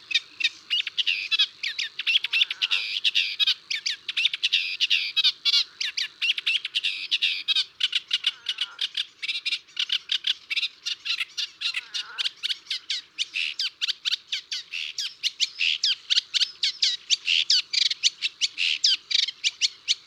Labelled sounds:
Eurasian Reed Warbler (Acrocephalus scirpaceus)
- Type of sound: song